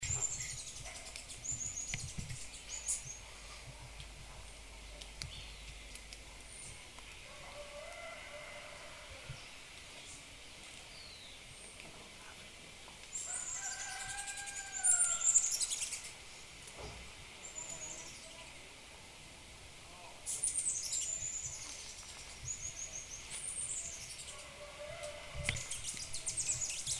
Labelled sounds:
Tyrian Metaltail (Metallura tyrianthina)
- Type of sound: song
- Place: Namora, Cajamarca, Cajamarca, Peru
- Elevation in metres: 2800
- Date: 2016-10-22 08:30